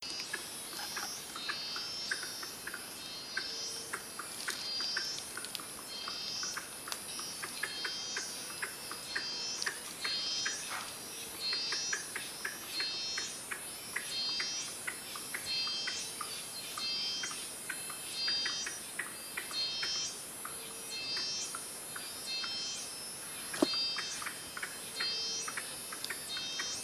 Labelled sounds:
Amazonian Motmot (Momotus momota)
- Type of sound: alarm call
- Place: Fazenda São Miguel, Itajá, Goiás, Brazil
- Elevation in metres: 550
- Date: 2023-10-21 15:52